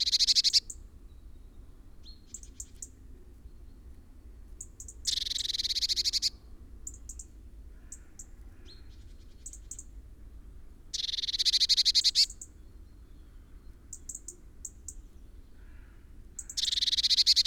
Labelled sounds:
Eurasian Blue Tit (Cyanistes caeruleus)
- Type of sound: call